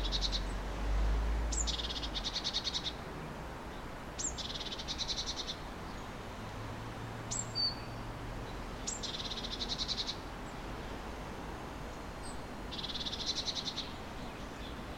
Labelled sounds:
Eurasian Blue Tit (Cyanistes caeruleus)
- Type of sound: call